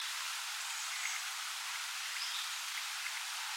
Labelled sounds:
Common Quail (Coturnix coturnix)
- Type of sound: song
- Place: Müritz (near Rechlin), Mecklenburg-Vorpommern, Germany
- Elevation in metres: 70
- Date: 2015-08-07 06:00
- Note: high pass filter, nomalize